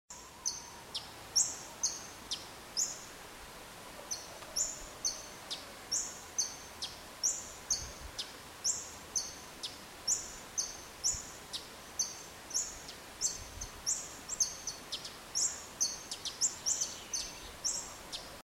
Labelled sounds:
White-vented Violetear (Colibri serrirostris)
- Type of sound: song
- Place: Santana do Riacho, Minas Gerais, Brazil
- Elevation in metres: 800
- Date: 2013-06-12 09:30